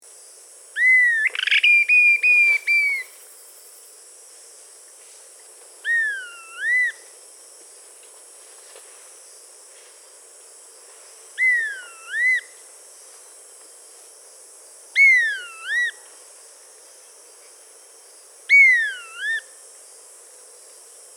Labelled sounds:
Dusky-tailed Flatbill (Ramphotrigon fuscicauda)
- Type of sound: call, song
- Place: Cristalino Jungle Lodge, MT, Brazil
- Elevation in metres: 250
- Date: 2009-08-31 12:00